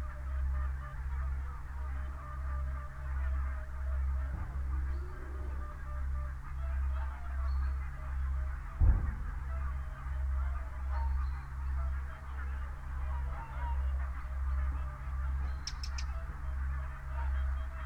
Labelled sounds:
Barnacle Goose (Branta leucopsis)